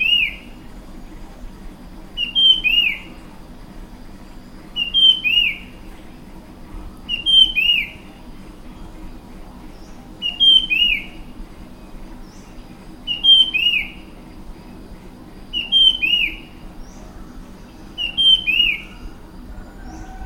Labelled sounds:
Puff-throated Babbler (Pellorneum ruficeps)
- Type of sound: call